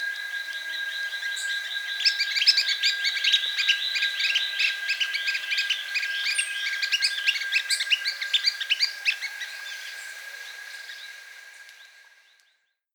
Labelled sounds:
Yellow Tyrannulet (Capsiempis flaveola)
- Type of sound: call, song
- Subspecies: leucophrys
- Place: Mana Dulce, Cundinamarca, Colombia
- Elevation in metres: 380
- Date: 2020-03-05 08:30